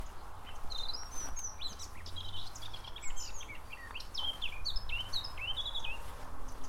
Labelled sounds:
Eurasian Blackcap (Sylvia atricapilla)
- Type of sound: song
- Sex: male
- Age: adult
- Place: Great Britain, North Yorkshire, England, United Kingdom
- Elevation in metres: 30
- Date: 2020-05-04 07:30